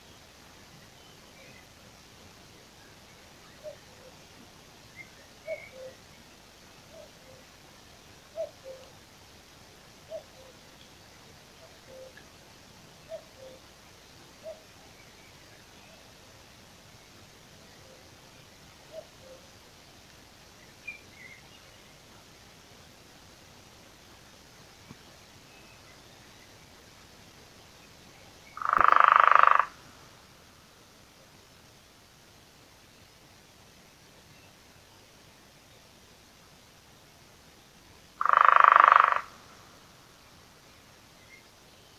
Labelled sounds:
Lesser Spotted Woodpecker (Dryobates minor)
- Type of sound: drumming